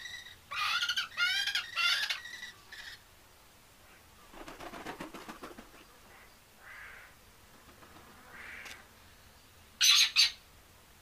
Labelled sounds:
Lesser Kestrel (Falco naumanni)